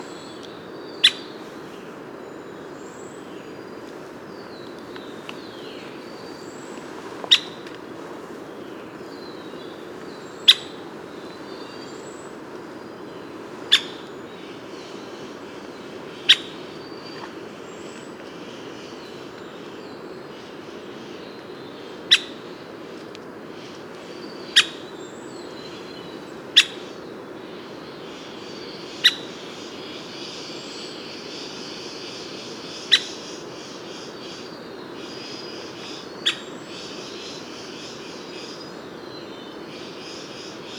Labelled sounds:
White-backed Woodpecker (Dendrocopos leucotos)
- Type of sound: call
- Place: Nanheng, Taiwan
- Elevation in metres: 2100
- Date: 2020-06-17 07:30